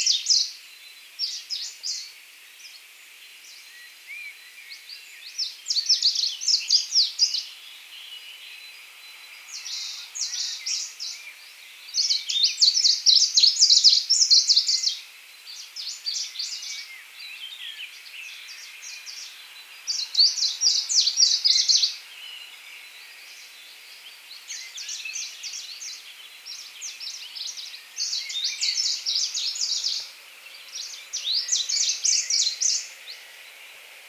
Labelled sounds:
Green Warbler (Phylloscopus nitidus)